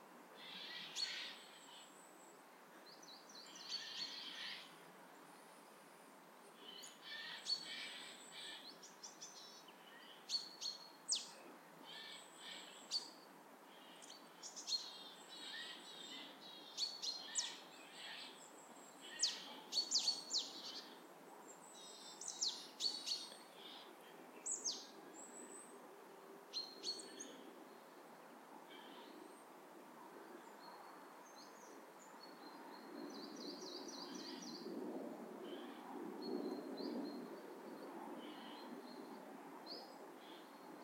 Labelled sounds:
Marsh Tit (Poecile palustris)
- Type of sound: call